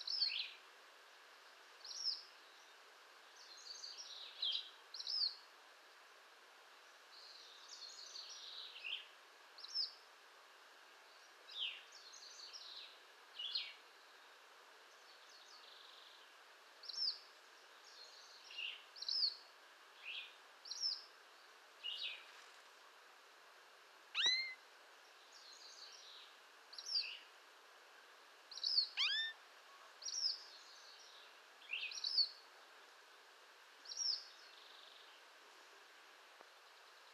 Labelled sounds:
Eared Quetzal (Euptilotis neoxenus)